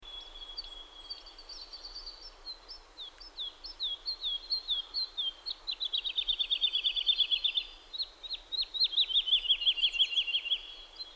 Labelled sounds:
Woodlark (Lullula arborea)
- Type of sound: song
- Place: Gmina Lipowiec Kościelny (near Cegielnia Lewicka), mławski, mazowieckie, Poland
- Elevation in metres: 160
- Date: 2017-03-24 11:00
- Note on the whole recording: The same bird XC361601